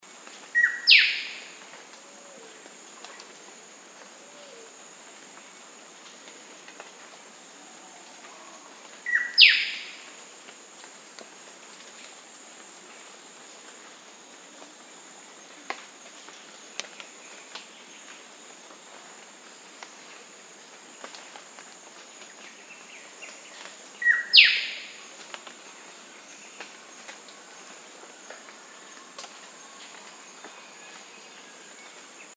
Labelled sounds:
Black-sided Robin (Poecilodryas hypoleuca)
- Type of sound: song
- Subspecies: hypoleuca
- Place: Elevala River, Western Province, Papua New Guinea
- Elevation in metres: 30
- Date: 2007-06-16 08:29